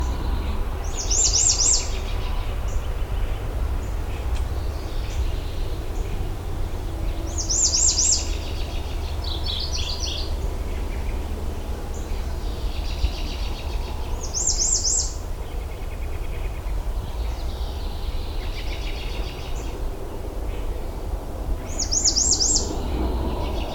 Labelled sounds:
American Redstart (Setophaga ruticilla)
- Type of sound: song
- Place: Michigan, St. Clair County, United States
- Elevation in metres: 250
- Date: 2008-06-03
- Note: Road noise in background